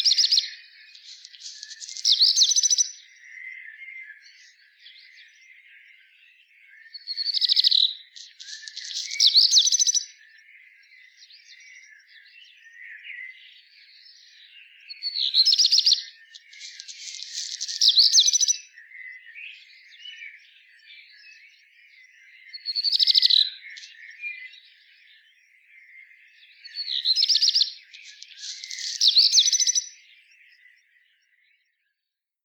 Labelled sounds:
Black Redstart (Phoenicurus ochruros)
- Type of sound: song